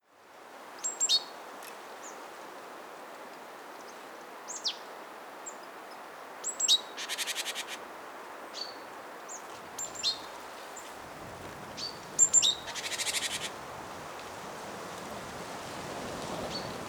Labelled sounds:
Great Tit (Parus major)
- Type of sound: alarm call, call
- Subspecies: major
- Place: Mercantour National Park (near Breil-sur-Roya), Alpes-Maritimes, Provence-Alpes-Côte d'Azur, France
- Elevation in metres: 550
- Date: 2015-04-05 12:00
- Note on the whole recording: High pass filter (1500Hz, 6dB)